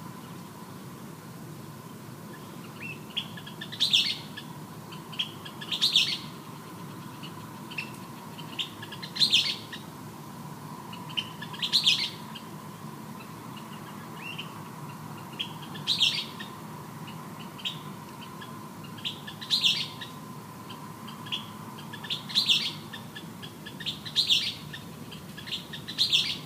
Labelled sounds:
Western Kingbird (Tyrannus verticalis)
- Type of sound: song